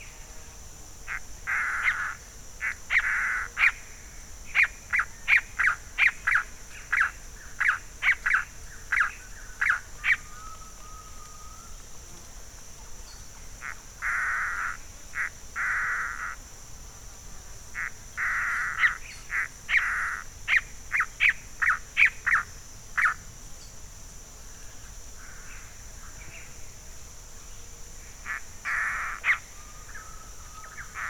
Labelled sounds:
Mato Grosso Antbird (Cercomacra melanaria)
- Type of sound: duet